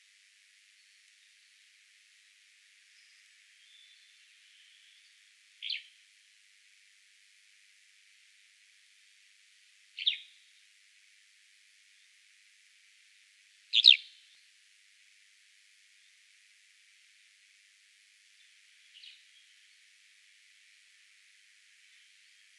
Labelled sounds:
Eurasian Skylark (Alauda arvensis)
- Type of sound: nocturnal flight call
- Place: Maresme (near El Masnou), Barcelona, Catalunya, Spain
- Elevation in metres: 40
- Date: 2021-10-11 05:50